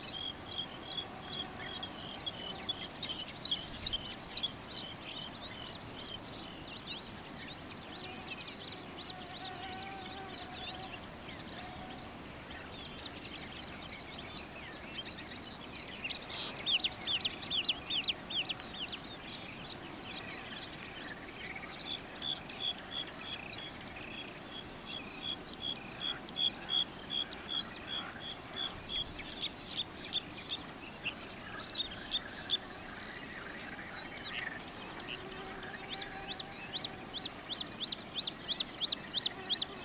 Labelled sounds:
Bluethroat (Luscinia svecica)
- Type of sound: song